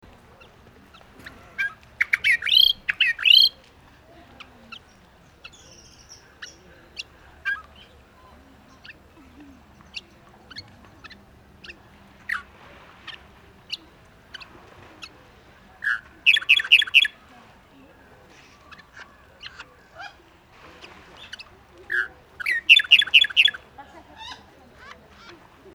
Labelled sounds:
Lesser Swamp Warbler (Acrocephalus gracilirostris)
- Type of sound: song
- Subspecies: parvus
- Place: Lake Ziway, Ethiopia
- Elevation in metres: 1600
- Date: 2014-12-27 15:00
- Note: songs from a bird perched low but in the open in a marsh at the edge of flooded trees at the edge of the lake, in response to playback